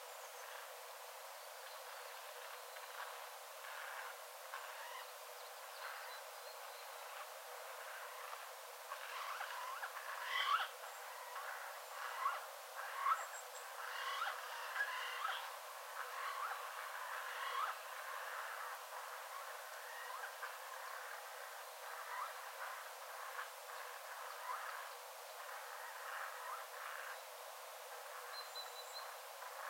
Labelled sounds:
Eurasian Jay (Garrulus glandarius)
- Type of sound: subsong
- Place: Bobingen / Schwettinger -in Bayern, Germany
- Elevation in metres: 516
- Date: 2018-09-06